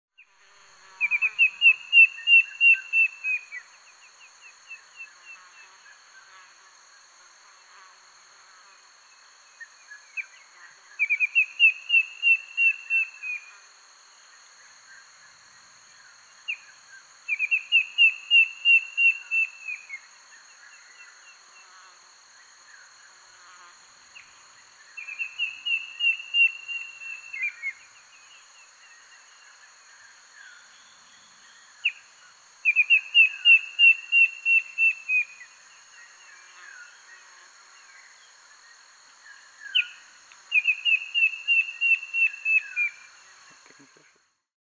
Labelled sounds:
Blue-breasted Kingfisher (Halcyon malimbica)